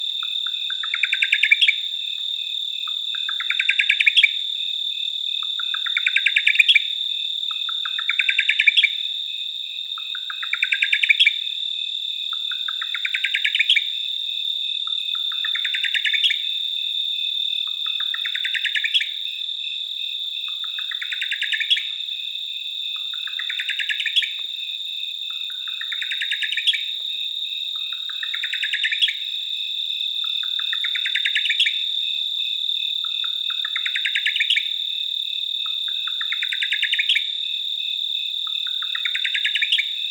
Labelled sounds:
Buff-collared Nightjar (Antrostomus ridgwayi)
- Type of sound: song
- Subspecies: ridgwayi
- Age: adult
- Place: Nogales, Santa Cruz County, Arizona, United States
- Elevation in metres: 1100
- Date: 2020-05-22 19:55